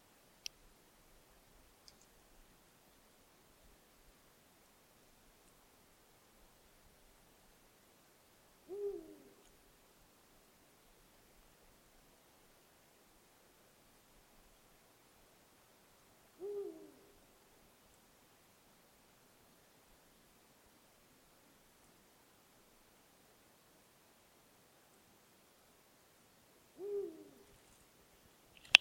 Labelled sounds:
Eurasian Eagle-Owl (Bubo bubo)
- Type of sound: song